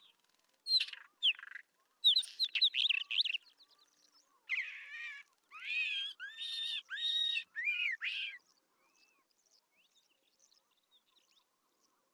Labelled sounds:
Isabelline Wheatear (Oenanthe isabellina)
- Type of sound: song